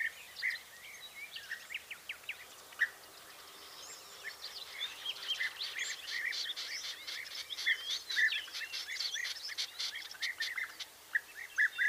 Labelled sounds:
European Bee-eater (Merops apiaster)